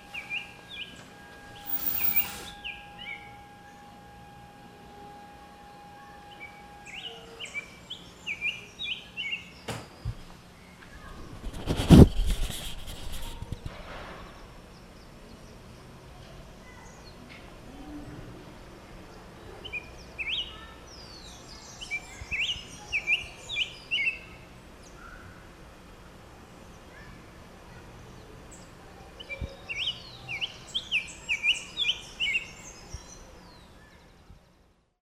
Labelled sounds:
Golden Grosbeak (Pheucticus chrysogaster)
- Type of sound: song